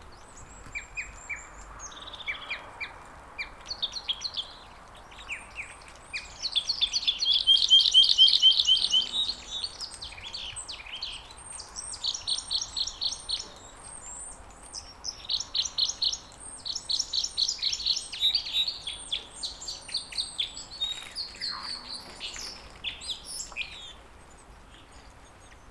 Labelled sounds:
Red Crossbill (Loxia curvirostra)